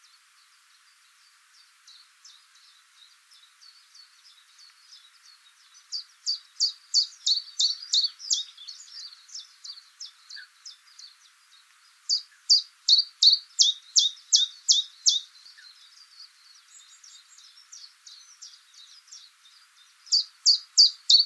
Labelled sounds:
Common Chiffchaff (Phylloscopus collybita)
- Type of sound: song